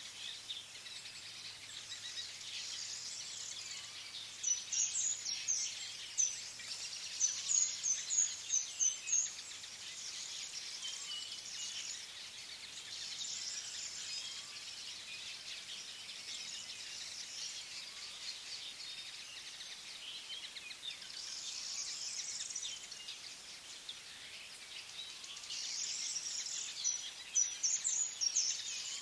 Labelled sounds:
Short-toed Treecreeper (Certhia brachydactyla)